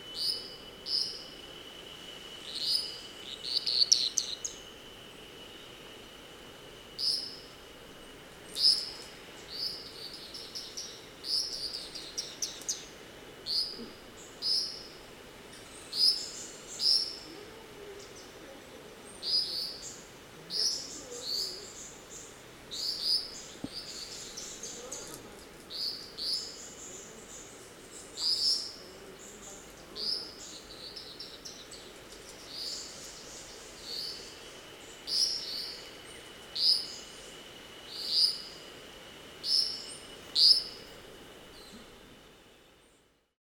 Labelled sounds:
Yellow-olive Flatbill (Tolmomyias sulphurescens)